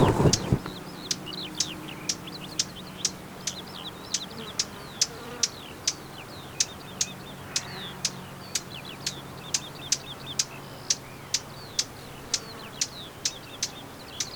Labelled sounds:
Lesser Whitethroat (Curruca curruca)
- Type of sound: call
- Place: Gedser, Gedser bird observatory and ringing station (GFU), Denmark
- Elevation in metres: 5
- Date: 2016-06-04 13:05